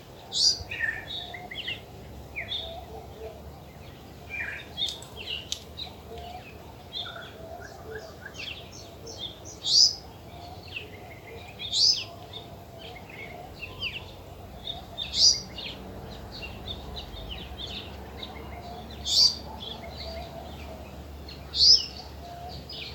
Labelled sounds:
Rufous-banded Honeyeater (Conopophila albogularis)
- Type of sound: song
- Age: adult
- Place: Charles Darwin University, Darwin Municipality, Northern Territory, Australia
- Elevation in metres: 10
- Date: 2021-06-12 07:54